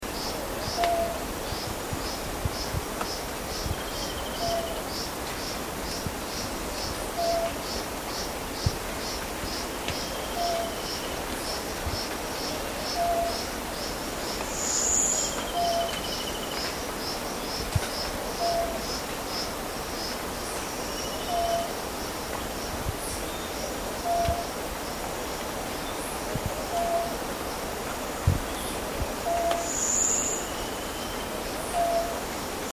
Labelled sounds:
Purplish-backed Quail-Dove (Zentrygon lawrencii)
- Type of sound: call
- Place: Las Minas (Caribbean), Cocle Province, Panama
- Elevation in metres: 900
- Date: 2008-07-22 8:00
- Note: A somewhat distant bird